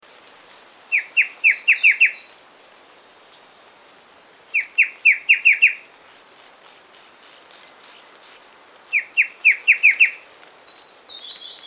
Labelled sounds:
Blyth's Shrike-babbler (Pteruthius aeralatus)
- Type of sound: song
- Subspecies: ricketti
- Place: Emei Feng summit, China
- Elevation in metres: 1500
- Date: 2019-05-19 08:20
- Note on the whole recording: Same as XC499496 & XC499498